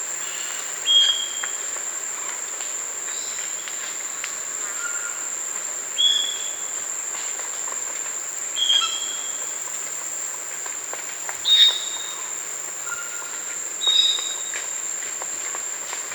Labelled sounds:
White-bellied Parrot (Pionites leucogaster)
- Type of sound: song